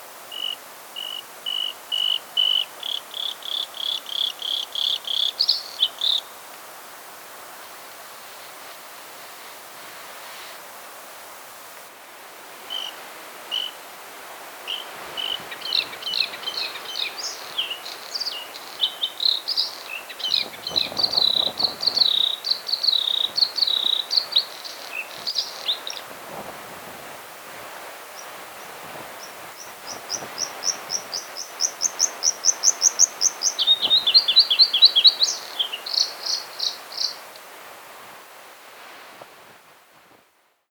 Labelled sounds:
Bluethroat (Luscinia svecica)
- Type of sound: song